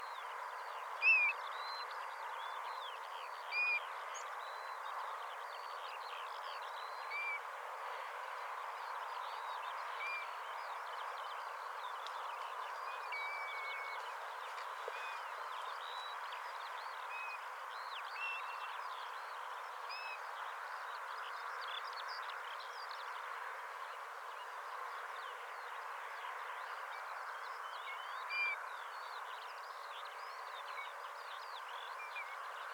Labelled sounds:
European Golden Plover (Pluvialis apricaria)
- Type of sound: call
- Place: Senlisse, Yvelines, Île-de-France, France
- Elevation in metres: 180
- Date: 2015-04-10 09:00
- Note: 2 birds seen